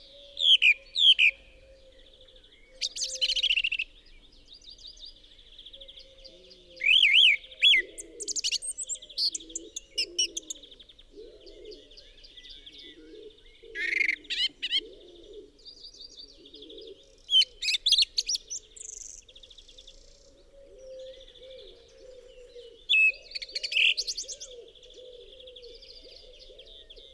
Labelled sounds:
Song Thrush (Turdus philomelos)
- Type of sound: song